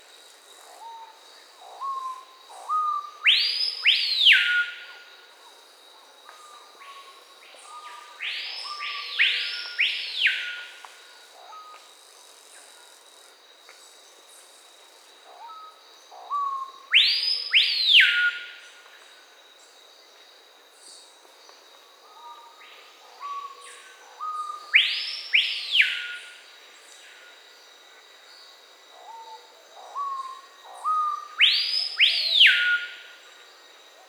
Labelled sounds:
Screaming Piha (Lipaugus vociferans)
- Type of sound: song
- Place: Serranía Sadiri, Madidi NP, La Paz, Bolivia
- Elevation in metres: 900
- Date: 2017-11-07 10:00